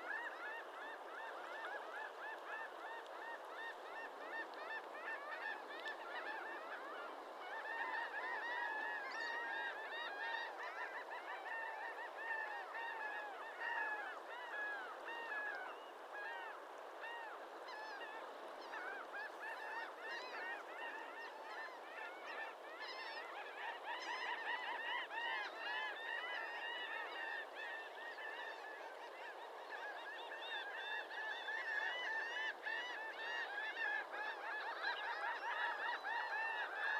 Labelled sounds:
Laughing Gull (Leucophaeus atricilla)
- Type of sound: call